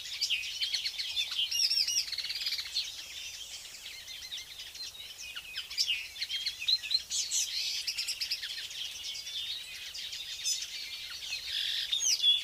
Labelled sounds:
Common Linnet (Linaria cannabina)